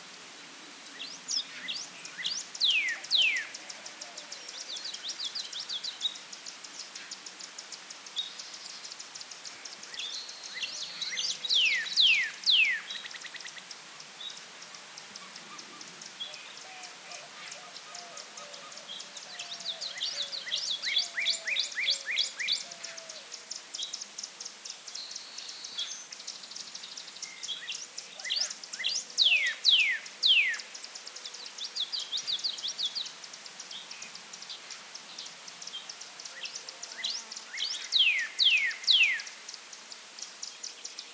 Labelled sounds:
Northern Cardinal (Cardinalis cardinalis)
- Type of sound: song
- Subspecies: superbus
- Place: Bill Williams River NWR, Arizona, United States
- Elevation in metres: 140
- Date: 2014-06-17 07:00
- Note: Natural song and natural intervals from a male on territory at the far western edge of the species' range. Several pairs in this area, but no other singing males audible during my time with this bird. XC211632 (better) and XC211633 (best) are more clips of the same bird